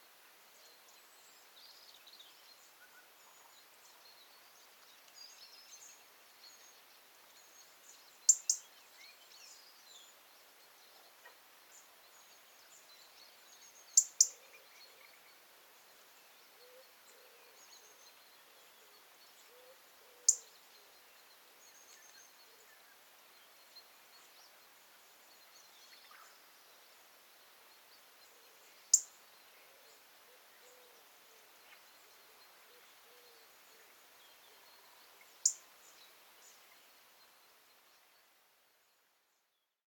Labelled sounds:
European Robin (Erithacus rubecula)
- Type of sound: call